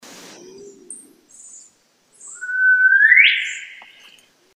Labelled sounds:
Long-tailed Paradigalla (Paradigalla carunculata)
- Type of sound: alarm call
- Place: Arfak Mountain Trek, near Mokwan Village, West Papua >1800m (approx), Indonesia
- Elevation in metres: 2400
- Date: 2015-08-20 08:00